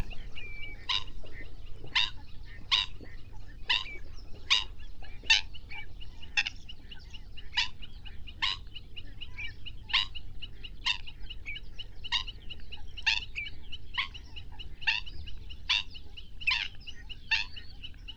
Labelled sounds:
Black-winged Stilt (Himantopus himantopus)
- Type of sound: alarm call
- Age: adult
- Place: Bayandelger, Töv, Mongolia
- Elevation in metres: 1300
- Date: 2023-05-23 05:10